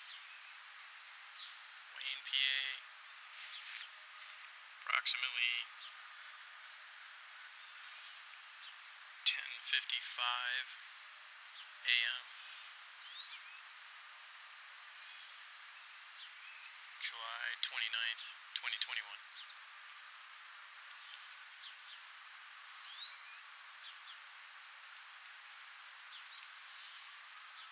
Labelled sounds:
American Goldfinch (Spinus tristis)
- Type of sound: call